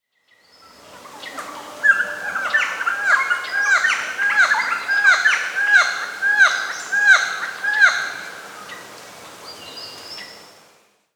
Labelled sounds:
Hornbill Friarbird (Philemon yorki)
- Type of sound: song
- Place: Twin Bridges (near Rossville), Cook Shire, Queensland, Australia
- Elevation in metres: 200
- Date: 2018-09-05 08:00